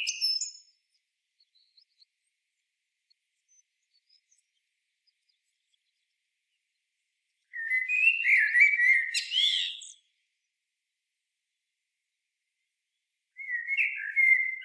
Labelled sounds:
Common Blackbird (Turdus merula)
- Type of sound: song